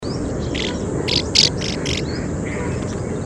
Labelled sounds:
Streak-throated Swallow (Petrochelidon fluvicola)
- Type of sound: call, flight call
- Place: Carambolim Lake, Goa, India
- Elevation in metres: 0
- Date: 2016-01-12 07:00